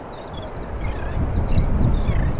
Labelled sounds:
Royal Tern (Thalasseus maximus)
- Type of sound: flight call
- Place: Albufera Mar Chiquita, Buenos Aires, Argentina
- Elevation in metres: 0
- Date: 2021-02-02 18:00